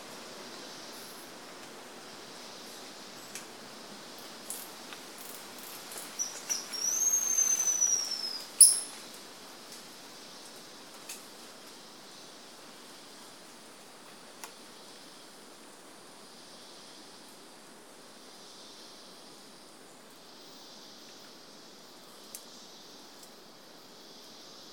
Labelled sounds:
Red-capped Manakin (Ceratopipra mentalis)
- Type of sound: song
- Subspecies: ignifera
- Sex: male
- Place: Ibe Igar trail, Nusagandi, Panama
- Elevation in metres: 340
- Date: 2019-07-06 10:30
- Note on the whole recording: Male perched c. 4 m up on the principal lateral branch of an understorey tree on a ridge. A second male (estimated to be c. 50 m away) can be heard twice, after the second call of the close bird, and again immediately before the third and final call of the nearby male